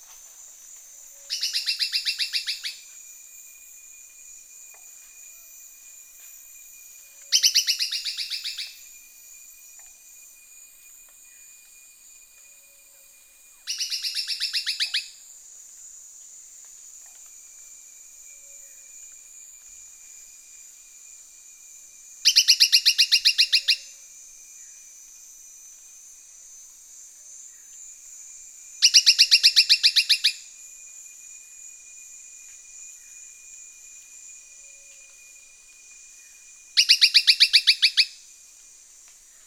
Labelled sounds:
Tschudi's Woodcreeper (Xiphorhynchus chunchotambo)
- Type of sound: call